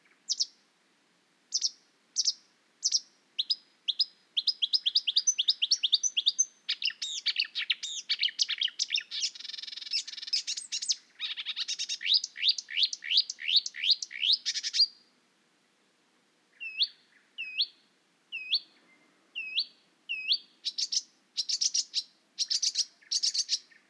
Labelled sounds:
Marsh Warbler (Acrocephalus palustris)
- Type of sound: song